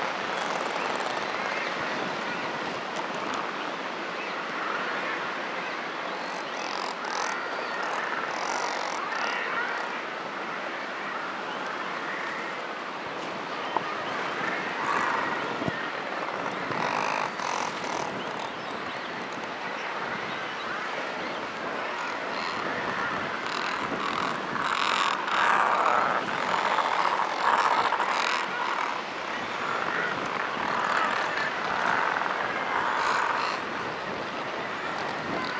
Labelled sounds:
Razorbill (Alca torda)